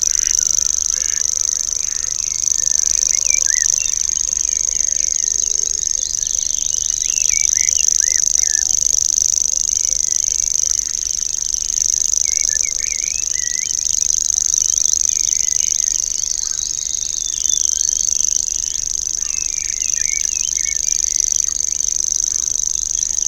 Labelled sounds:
Common Grasshopper Warbler (Locustella naevia)
- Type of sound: song